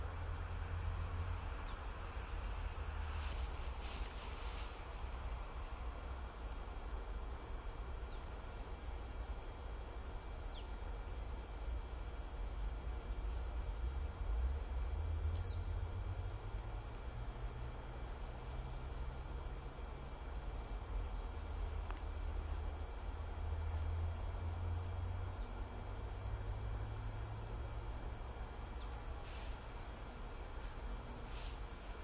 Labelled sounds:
Marsh Tit (Poecile palustris)
- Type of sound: call
- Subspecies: palustris
- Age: adult
- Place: Kęty Kryta Pływalnia (near Kęty), Powiat oświęcimski, Małopolskie, Poland
- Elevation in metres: 280
- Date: 2021-12-29 12:00
- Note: edge of wet forest